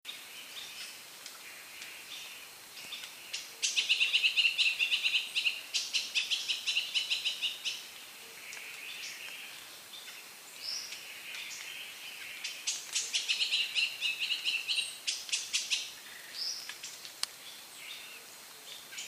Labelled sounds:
Red-crowned Ant Tanager (Habia rubica)
- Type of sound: song
- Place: Viçosa, Minas Gerais, Brazil
- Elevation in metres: 800
- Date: 2012-06-07 08:30